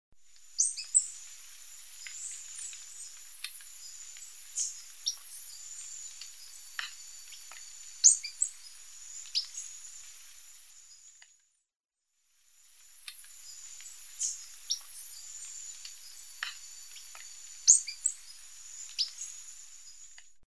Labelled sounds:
Russet Antshrike (Thamnistes anabatinus)
- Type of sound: calls
- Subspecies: intermedius
- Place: El Oro: upper Buenaventura reserve, Ecuador
- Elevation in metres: 950